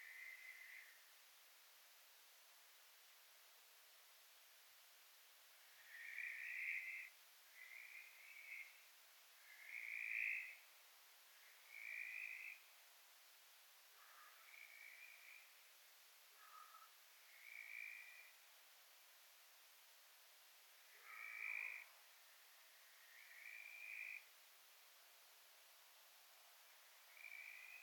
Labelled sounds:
Western Barn Owl (Tyto alba)
- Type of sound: song